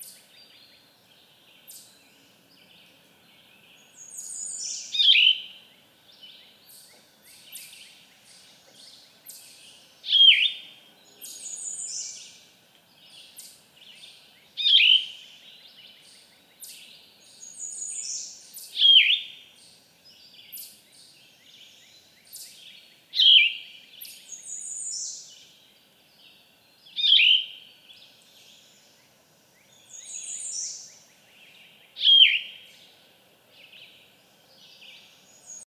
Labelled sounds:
Yellow-throated Vireo (Vireo flavifrons)
- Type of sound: song